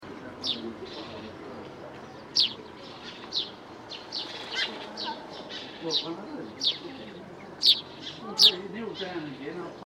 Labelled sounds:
Eurasian Tree Sparrow (Passer montanus)
- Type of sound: call
- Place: Bempton, East Riding of Yorkshire, England, United Kingdom
- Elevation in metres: 40
- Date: 2016-06-12 14:30